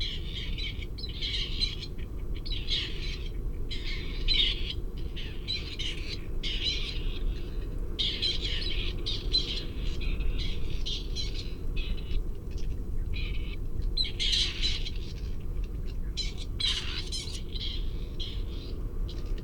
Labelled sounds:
Grey Partridge (Perdix perdix)
- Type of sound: call